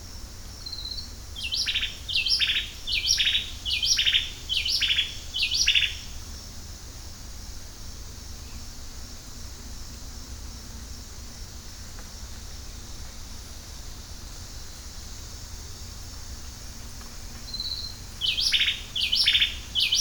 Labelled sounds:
Bay Wren (Cantorchilus nigricapillus)
- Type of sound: song